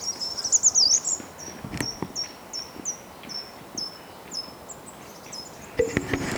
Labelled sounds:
Short-toed Treecreeper (Certhia brachydactyla)
- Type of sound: call, song
- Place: Parque de los Jesuítas, Salamanca, Castilla y León, Spain
- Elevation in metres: 800
- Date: 2023-01-22 10:30